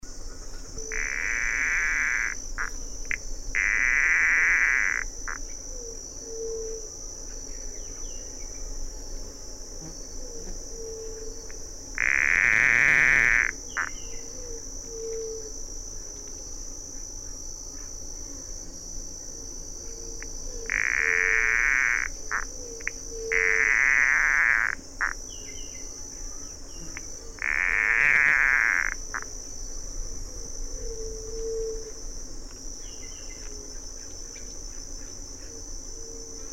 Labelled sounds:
Mato Grosso Antbird (Cercomacra melanaria)
- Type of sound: song
- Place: Miranda, MS. Refúgio da Ilha, Brazil
- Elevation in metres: 110
- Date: 2013-10-11 16:45